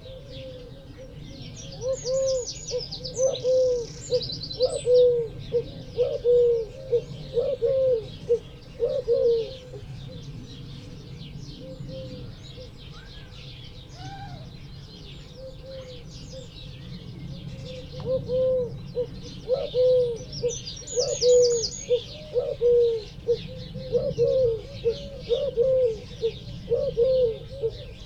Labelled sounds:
Eurasian Collared Dove (Streptopelia decaocto)